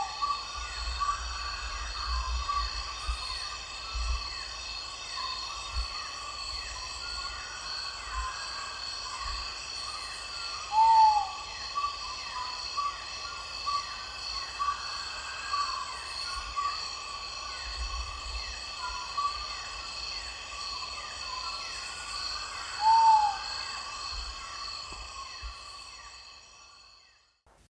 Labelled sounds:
Reddish Scops Owl (Otus rufescens)
- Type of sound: song